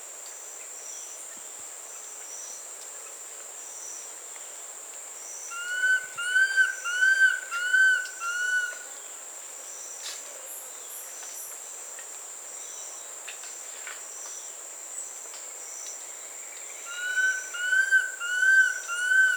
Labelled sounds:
Fasciated Antshrike (Cymbilaimus lineatus)
- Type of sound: song